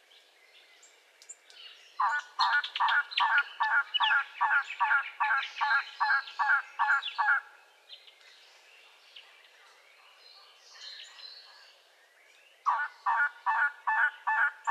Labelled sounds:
Elegant Trogon (Trogon elegans)
- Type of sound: song